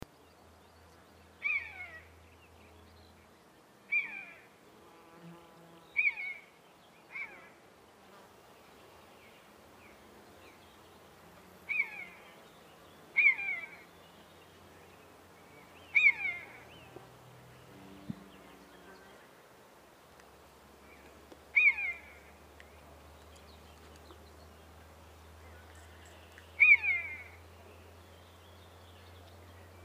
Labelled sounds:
Common Buzzard (Buteo buteo)
- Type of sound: call
- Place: Zięby, Warmińsko-Mazurskie Voivodeship, Poland
- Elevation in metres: 100
- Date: 2012-06-14 16:00